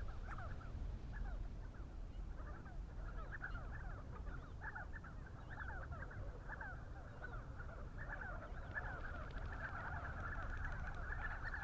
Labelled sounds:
Spotted Sandgrouse (Pterocles senegallus)
- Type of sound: call